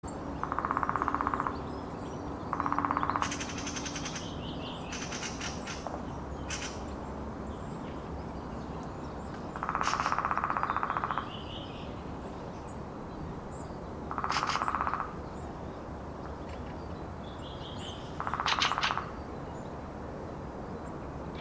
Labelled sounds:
Lesser Spotted Woodpecker (Dryobates minor)
- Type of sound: drumming
- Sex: male
- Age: adult
- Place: Viktoriya, gorod Cheboksary, Chuvashia, Russian Federation
- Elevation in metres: 120
- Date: 2023-03-23 10:00